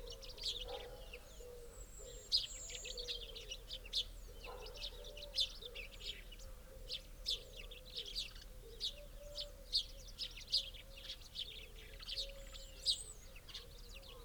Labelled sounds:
Eurasian Tree Sparrow (Passer montanus)
- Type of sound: call